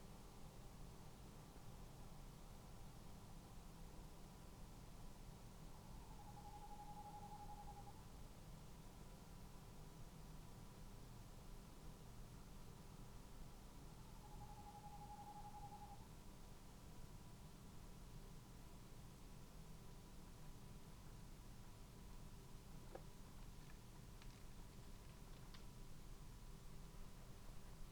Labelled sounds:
Tawny Owl (Strix aluco)